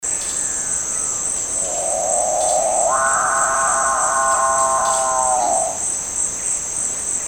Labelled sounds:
Capuchinbird (Perissocephalus tricolor)
- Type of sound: song
- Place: Brazil Vivenda Fênnix, Ramal do Urubuí, Presidente Figueiredo, Amazonas, Brazil
- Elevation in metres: 90
- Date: 2009-10-31 09:25